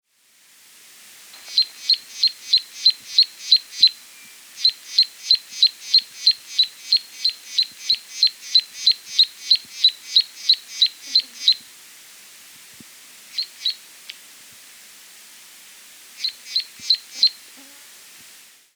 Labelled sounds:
Karoo Prinia (Prinia maculosa)
- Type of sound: song
- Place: Kagga Kamma PNR, Western Cape, South Africa
- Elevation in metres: 1100
- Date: 2017-09-28 08:00
- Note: Singing from the top of a bush